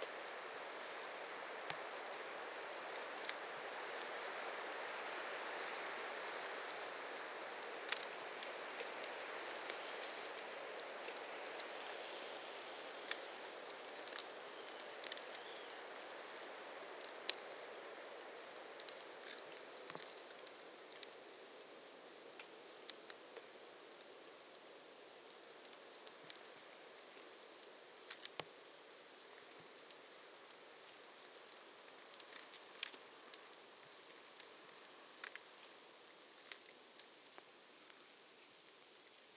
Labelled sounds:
Goldcrest (Regulus regulus)